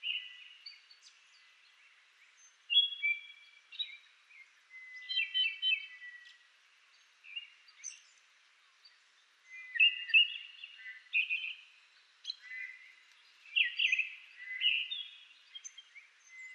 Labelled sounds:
Black Thrush (Turdus infuscatus)
- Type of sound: song